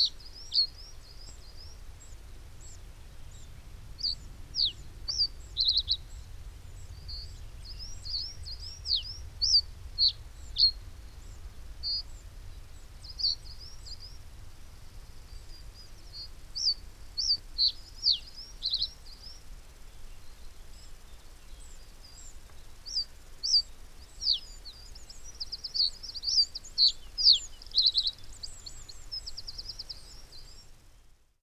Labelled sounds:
Common Reed Bunting (Emberiza schoeniclus)
- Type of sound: song